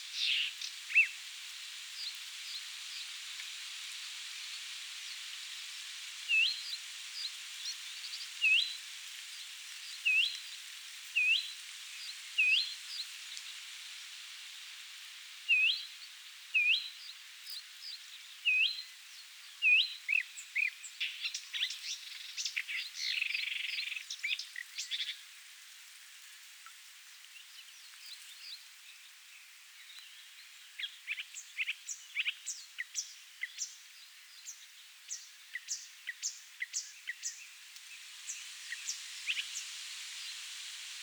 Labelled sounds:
Marsh Warbler (Acrocephalus palustris)
- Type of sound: song